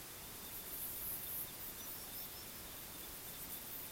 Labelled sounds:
Common Sandpiper (Actitis hypoleucos)
- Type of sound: nocturnal flight call
- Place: EIN Alta Garrotxa - Coll de Malrem, Spain
- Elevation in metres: 1100
- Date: 2020-08-16 23:46